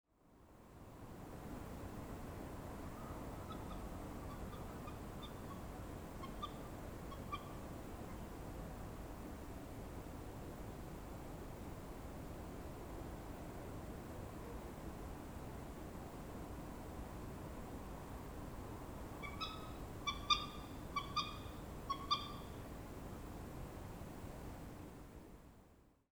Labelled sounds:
Common Moorhen (Gallinula chloropus)
- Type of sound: nocturnal flight call
- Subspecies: chloropus
- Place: Tianlin Community, Shanghai, China
- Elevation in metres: 10
- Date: 2022-06-11 02:01